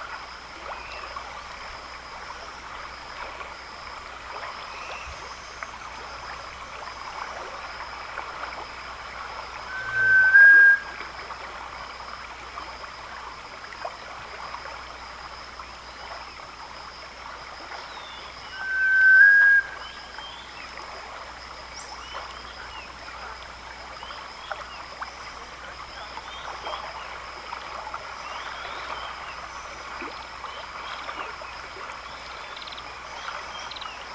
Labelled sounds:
Sunbittern (Eurypyga helias)
- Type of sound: song